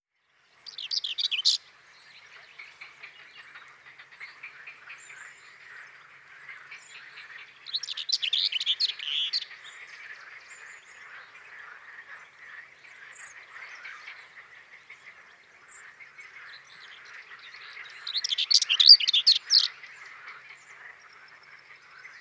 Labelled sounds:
Common Whitethroat (Curruca communis)
- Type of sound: song
- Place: Breuil-Magné, Charente-Maritime, Nouvelle-Aquitaine, France
- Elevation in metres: 0
- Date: 2024-04-07 12:15